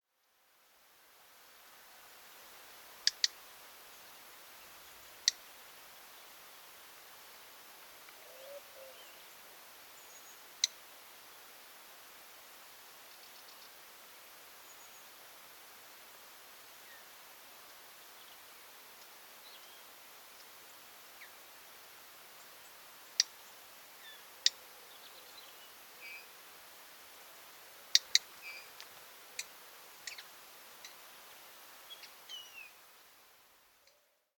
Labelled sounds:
Black Redstart (Phoenicurus ochruros)
- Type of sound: call
- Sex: male
- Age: adult
- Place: Valle del Guadiato (near Villaviciosa de Córdoba), Córdoba, Andalucía, Spain
- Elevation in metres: 320
- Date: 2023-12-21
- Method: in the hand